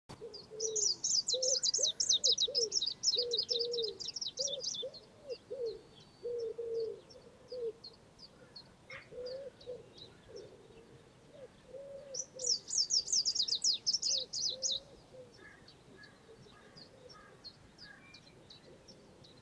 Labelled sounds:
Greenish Warbler (Phylloscopus trochiloides)
- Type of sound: song
- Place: Dahme-Spreewald (near Heidesee), Brandenburg, Germany
- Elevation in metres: 40
- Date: 2015-06-21 04:55